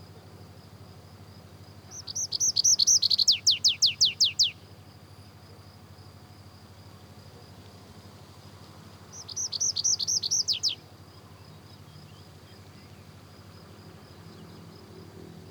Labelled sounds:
Tree Pipit (Anthus trivialis)
- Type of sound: song